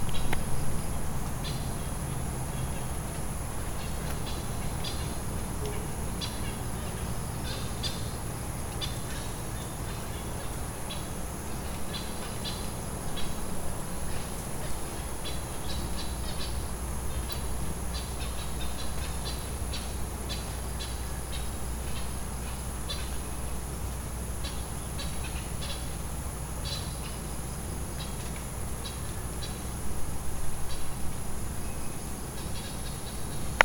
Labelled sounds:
Mindanao Hornbill (Penelopides affinis)
- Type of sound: call
- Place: Dinagat Island, Philippines
- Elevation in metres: 150
- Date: 2019-04-10 08:30